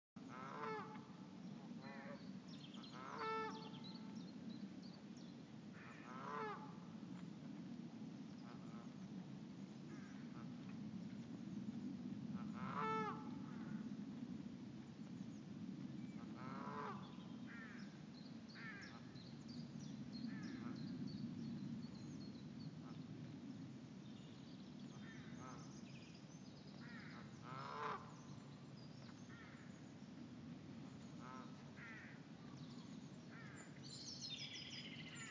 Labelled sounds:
Canada Goose (Branta canadensis)
- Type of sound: call
- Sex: male
- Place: Great Britain (near Withcote), Leicestershire, England, United Kingdom
- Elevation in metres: 140
- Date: 2019-03-26 13:08
- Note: Calls from male of feral pair on territory